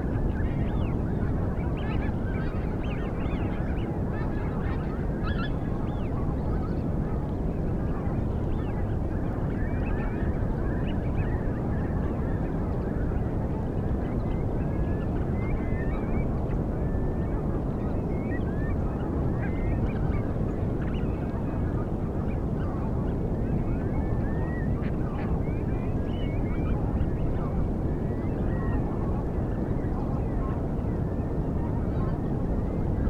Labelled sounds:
Pink-footed Goose (Anser brachyrhynchus)